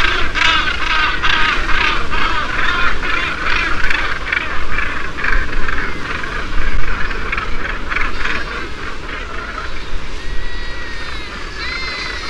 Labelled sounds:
Northern Gannet (Morus bassanus)